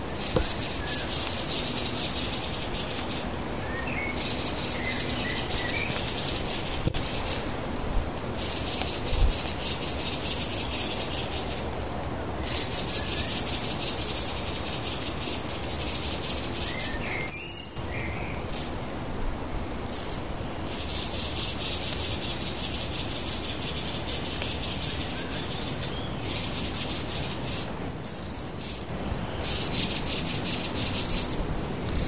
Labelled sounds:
Eurasian Wren (Troglodytes troglodytes)
- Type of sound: begging call
- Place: Montardon, Pyrénées-Atlantiques, Aquitaine, France
- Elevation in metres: 200
- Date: 2013-04-27 12:00
- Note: Another not observed bird recorded in a thick undergrowth. Thank you for helping me